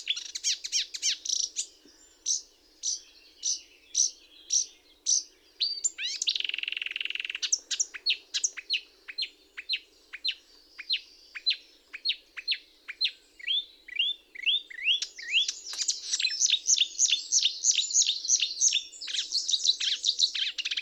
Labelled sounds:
Marsh Warbler (Acrocephalus palustris)
- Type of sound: song